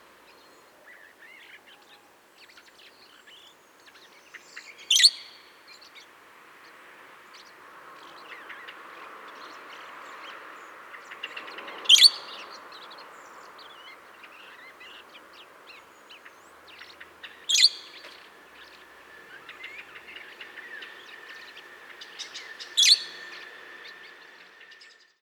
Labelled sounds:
Fischer's Lovebird (Agapornis fischeri)
- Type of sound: call
- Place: Avesa, Verona, Veneto, Italy
- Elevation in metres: 100
- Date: 2016-09-13 06:30
- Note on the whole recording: escaped bird